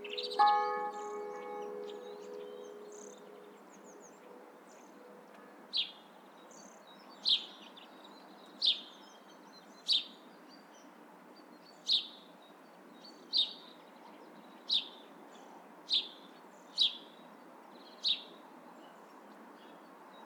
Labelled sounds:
House Sparrow (Passer domesticus)
- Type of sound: call